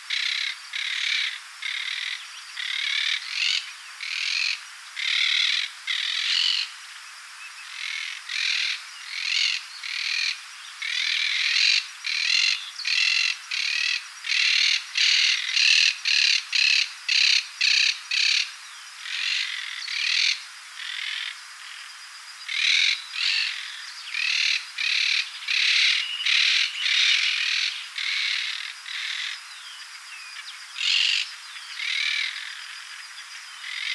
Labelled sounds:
Monk Parakeet (Myiopsitta monachus)
- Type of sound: call